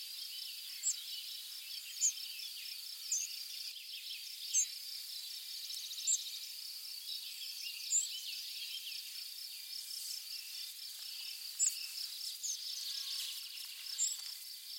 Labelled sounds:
Spotted Flycatcher (Muscicapa striata)